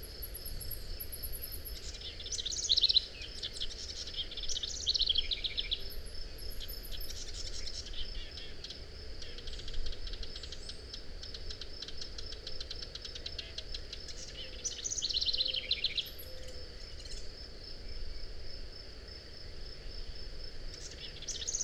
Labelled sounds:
House Wren (Troglodytes aedon)